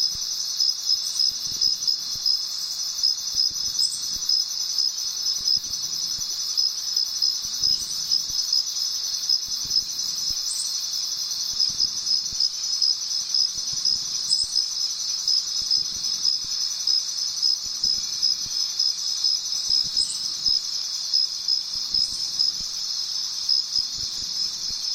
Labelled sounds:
New Guinea Scrubfowl (Megapodius decollatus)